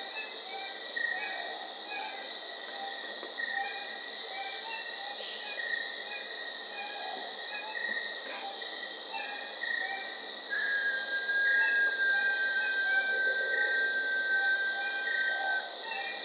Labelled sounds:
White-winged Potoo (Nyctibius leucopterus)
- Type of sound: song